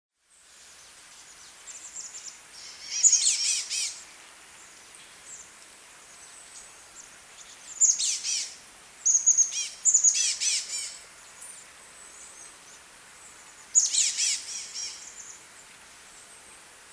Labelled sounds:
Chestnut-backed Chickadee (Poecile rufescens)
- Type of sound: call
- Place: Patrick Point State Park, Humboldt County, California, United States
- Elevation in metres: 100
- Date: 2017-01-28 10:27